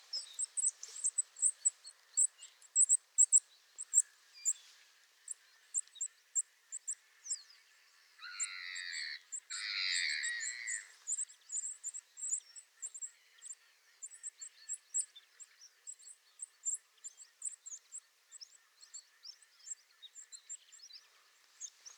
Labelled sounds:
Goldcrest (Regulus regulus)
- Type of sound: flight call
- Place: Baie d'Authie, France
- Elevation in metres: 0
- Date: 2020-10-18 07:30